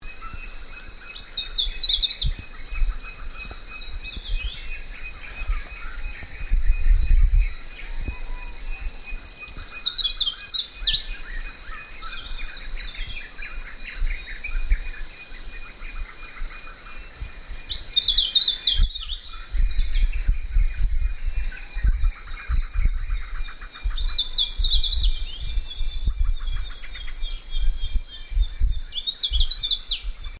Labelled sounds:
Black-capped Woodland Warbler (Phylloscopus herberti)
- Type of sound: song
- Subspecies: herberti
- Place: BBPP Field Station, Moka, Bioko Sur, Equatorial Guinea
- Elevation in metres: 1400
- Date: 2016-01-31 07:00
- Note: Singing along a road near the BBPP field station. eBird checklist